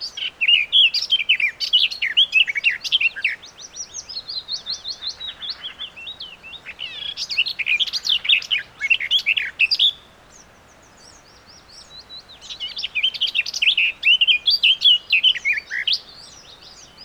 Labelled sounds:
Garden Warbler (Sylvia borin)